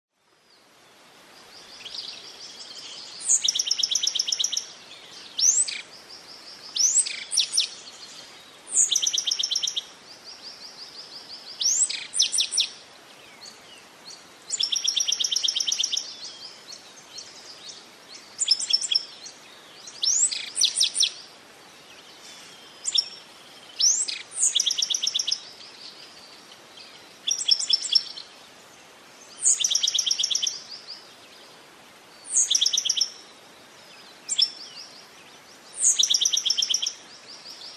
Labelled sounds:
Tumbes Sparrow (Rhynchospiza stolzmanni)
- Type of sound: song
- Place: Reserva Natural La Ceiba (Zapotillo - Loja) El Oro de Pilares, Ecuador
- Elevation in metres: 380
- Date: 2015-02-27 07:00